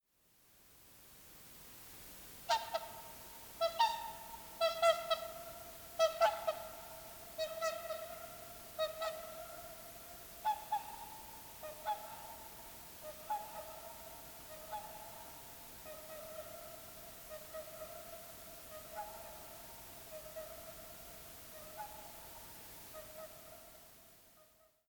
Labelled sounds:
Whooper Swan (Cygnus cygnus)
- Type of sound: call, flight call
- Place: Gmina Jedwabno (near Rekownica), Powiat szczycieński, Warmińsko-Mazurskie, Poland
- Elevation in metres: 130
- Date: 2021-02-21 16:30